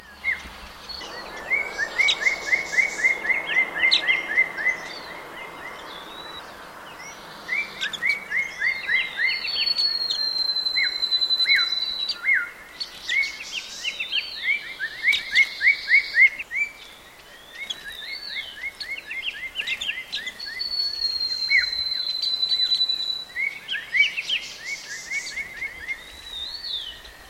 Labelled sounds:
Chestnut-hooded Laughingthrush (Pterorhinus treacheri)
- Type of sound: song
- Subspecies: treacheri
- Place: Gunung Alab Resort, Crocker Range NP, Sabah, Borneo, Malaysia
- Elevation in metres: 1600
- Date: 2013-08-15 07:30